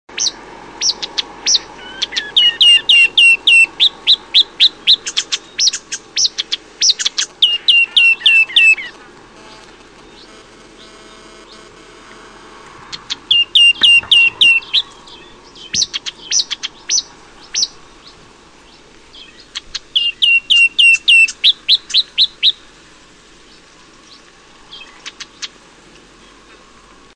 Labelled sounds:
Red-faced Cisticola (Cisticola erythrops)
- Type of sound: song
- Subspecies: erythrops
- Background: (not Singing Cisticola)
- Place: coastal plains between Elmina and Komenda, Ghana
- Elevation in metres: 7
- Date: 2016-01-14 17:24
- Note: Some cell phone interference